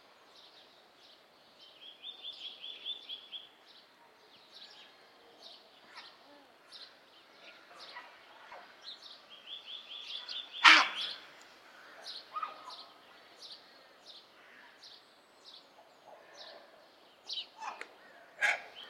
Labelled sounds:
Grey Heron (Ardea cinerea)
- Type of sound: call